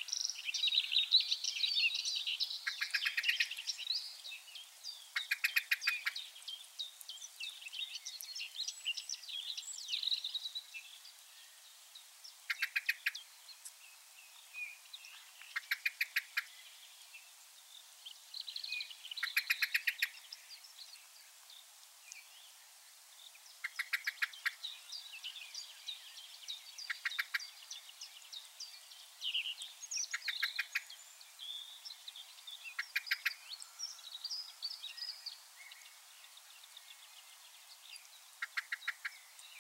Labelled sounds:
Common Blackbird (Turdus merula)
- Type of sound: call